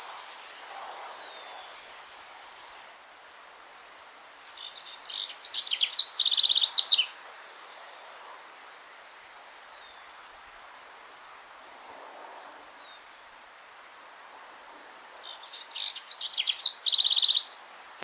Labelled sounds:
House Wren (Troglodytes aedon)
- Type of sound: song
- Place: Putah Creek Riparian Area, Davis, Yolo Cty, California, United States
- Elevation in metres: 20
- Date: 2017-05-15 18:30